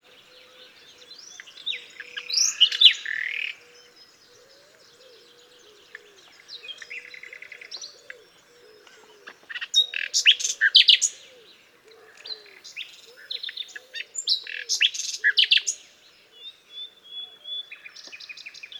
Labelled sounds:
Common Nightingale (Luscinia megarhynchos)
- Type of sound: song
- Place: PN de Monfrague, Extremadura, Spain
- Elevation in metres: 280
- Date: 2013-04-04 08:10